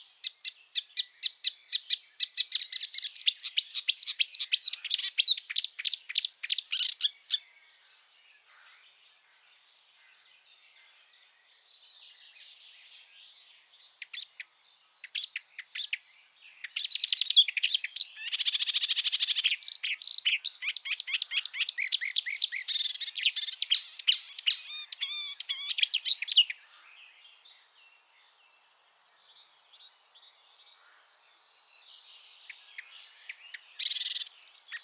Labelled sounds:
Marsh Warbler (Acrocephalus palustris)
- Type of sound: song